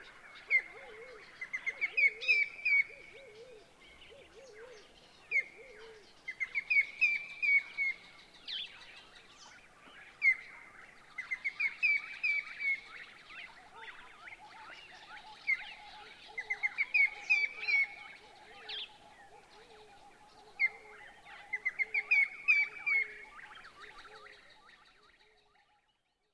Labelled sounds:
Blue-breasted Kingfisher (Halcyon malimbica)
- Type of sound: song
- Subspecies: forbesi
- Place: Parc du W, Tillabéri Region, Niger
- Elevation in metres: 200
- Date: 2018-12-11 09:00
- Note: Singing from the top of a tree